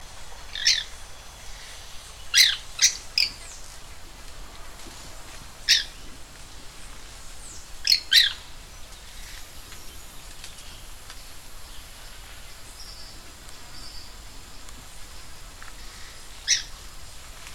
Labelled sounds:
White-bearded Manakin (Manacus manacus)
- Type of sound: call
- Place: Archidona area, Napo, Ecuador
- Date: 2006-02-19 14:00
- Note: ID certainty 100%. (Archiv. tape 193 side B track 11 seq. A)